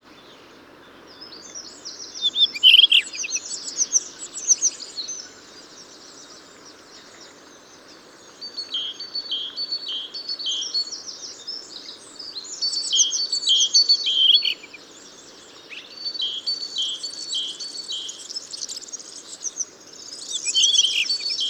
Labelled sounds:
Blue Rock Thrush (Monticola solitarius)
- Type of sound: song
- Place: PN de Monfrague, Extremadura, Spain
- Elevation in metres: 280
- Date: 2013-04-03 08:59